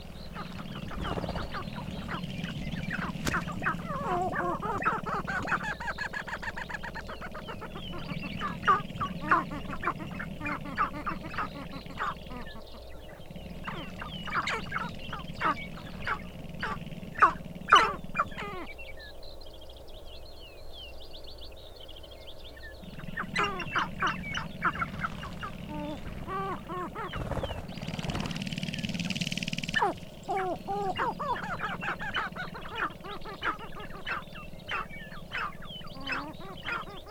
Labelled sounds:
Sharp-tailed Grouse (Tympanuchus phasianellus)